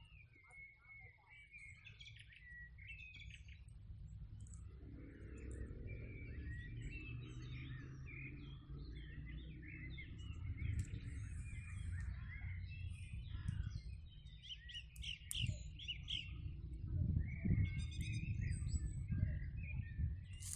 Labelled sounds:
Song Thrush (Turdus philomelos)
- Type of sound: song